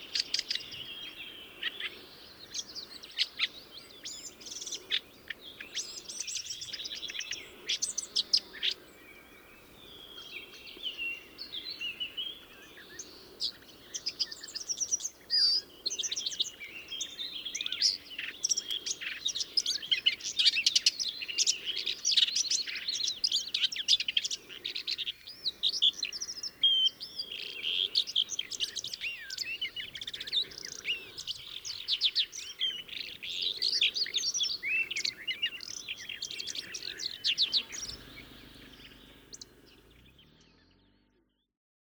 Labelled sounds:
Red-backed Shrike (Lanius collurio)